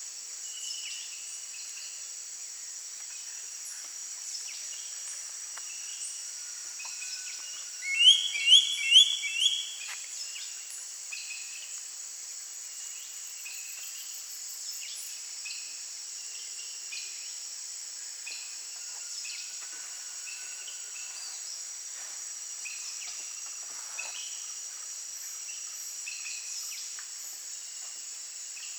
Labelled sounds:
Grey-bellied Hawk (Accipiter poliogaster)
- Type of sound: call